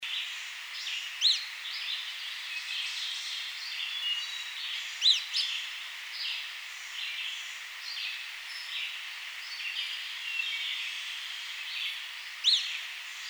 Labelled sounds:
Acadian Flycatcher (Empidonax virescens)
- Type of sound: call
- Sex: female
- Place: Newark, New Castle, Delaware, United States
- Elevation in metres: 60
- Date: 2013-06-09 02:00
- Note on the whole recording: sitting on nest, being fed by male at 87s different bird to 138091